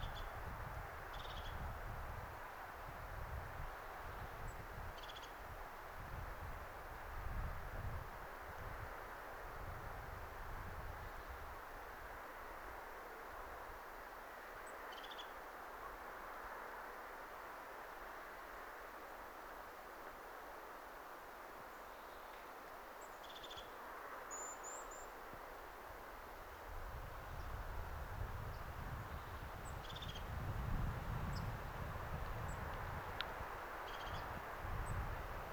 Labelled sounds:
European Crested Tit (Lophophanes cristatus)
- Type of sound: call